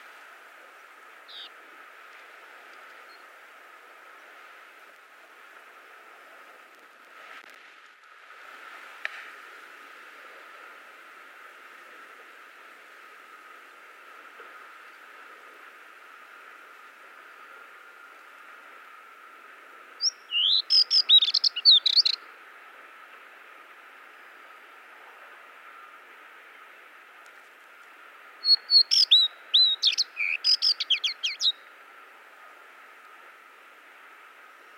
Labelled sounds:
Spectacled Warbler (Curruca conspicillata)
- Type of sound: song